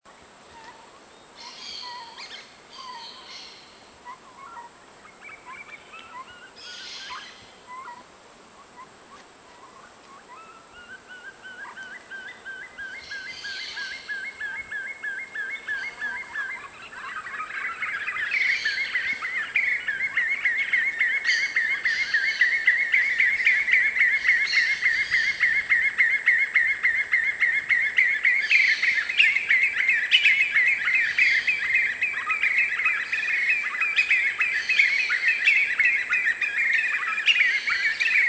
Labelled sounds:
Black-fronted Nunbird (Monasa nigrifrons)
- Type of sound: song
- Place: São Domingos, state of Goiás, Brazil
- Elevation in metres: 600
- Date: 2010-07-11